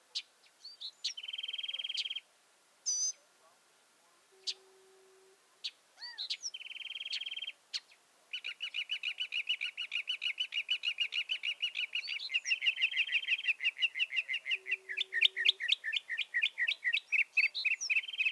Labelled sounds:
Northern Mockingbird (Mimus polyglottos)
- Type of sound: song